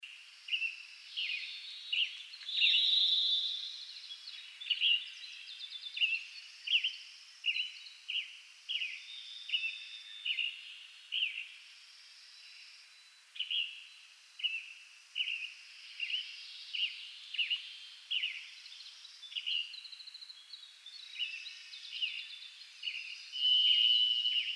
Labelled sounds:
Western Tanager (Piranga ludoviciana)
- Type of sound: song
- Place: Beaver Lake Recreation Site, Liard Highway Km 10, British Columbia, Canada
- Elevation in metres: 550
- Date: 2014-06-15 03:02